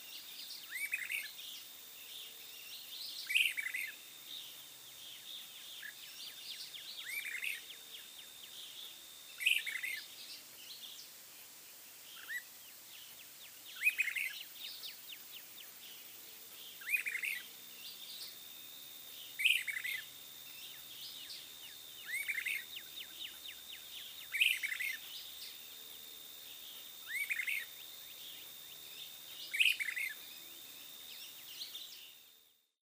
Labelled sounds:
Brown-crested Flycatcher (Myiarchus tyrannulus)
- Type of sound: dawn song